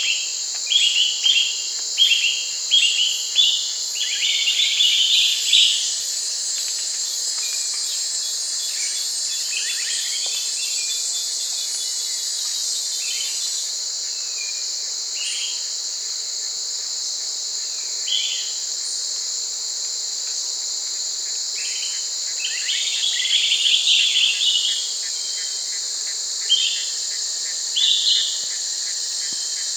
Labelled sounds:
Yellow-throated Flycatcher (Conopias parvus)
- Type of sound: call, song
- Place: Rio Javarí, AM. Reserva Natural Palmarí, Brazil
- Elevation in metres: 80
- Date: 2018-09-05 08:30